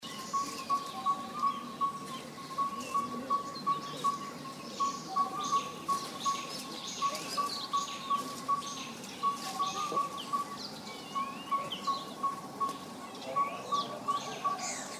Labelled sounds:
Yellow-rumped Tinkerbird (Pogoniulus bilineatus)
- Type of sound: call, song
- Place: Acacia Drive - Karen Camp & Hotel (near Nairobi), Kibera, Nairobi County, Kenya
- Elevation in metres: 1900
- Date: 2019-09-22 06:00